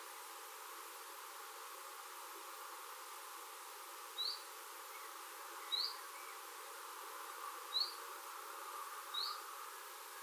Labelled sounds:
Common Chiffchaff (Phylloscopus collybita)
- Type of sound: call